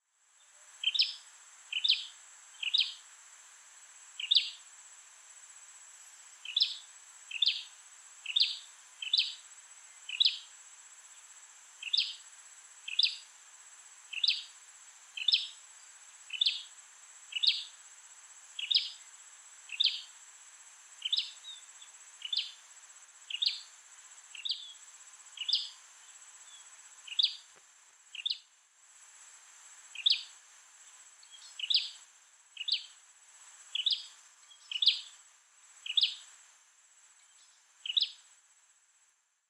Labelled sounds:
Ashy Tailorbird (Orthotomus ruficeps)
- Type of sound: song
- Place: Sala, Ho Chi Minh City, Thành phố Hồ Chí Minh, Vietnam
- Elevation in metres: 0
- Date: 2023-11-11 08:00